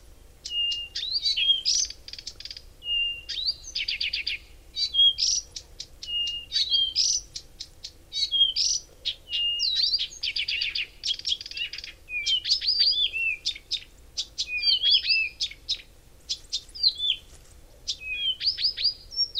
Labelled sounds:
Blyth's Reed Warbler (Acrocephalus dumetorum)